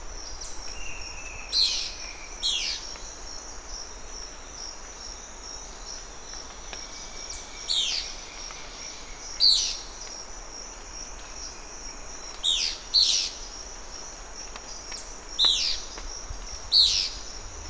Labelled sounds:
Magdalena Antbird (Sipia palliata)
- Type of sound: call
- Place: San Francisco, Antioquia (Reserva Río Claro), Colombia
- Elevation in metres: 320
- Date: 2018-03-07 06:30
- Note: Pair foraging and calling between kitchen and cabins "del refugio." Moving within close proximity to recorder (about 10m)